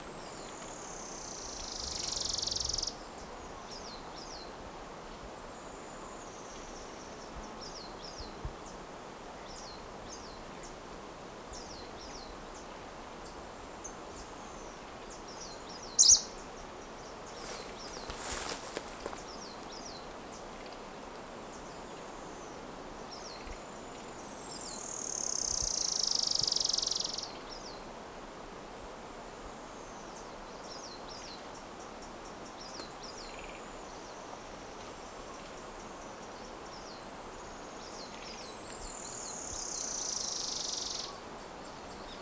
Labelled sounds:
Buff-barred Warbler (Phylloscopus pulcher)
- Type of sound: song
- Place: Huzhu Mountains, Qinghai, China
- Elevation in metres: 3050
- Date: 2013-06-03